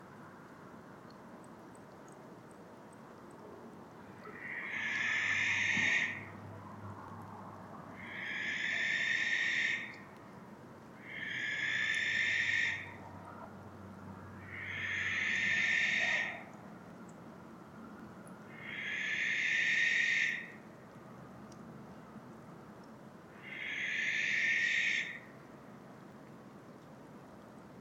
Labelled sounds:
Western Barn Owl (Tyto alba)
- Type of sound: nocturnal flight call
- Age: adult
- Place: Aldergrove, Antrim And Newtownabbey, Ireland
- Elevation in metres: 50
- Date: 2020-02-13 21:15
- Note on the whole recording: Most likely a male marking territory and trying to attract a mate